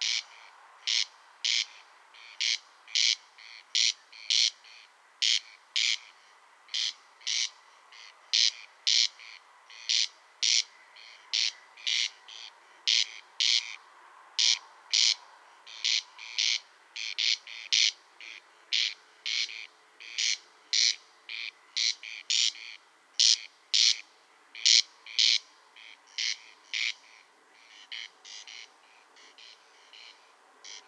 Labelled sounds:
Corn Crake (Crex crex)
- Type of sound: song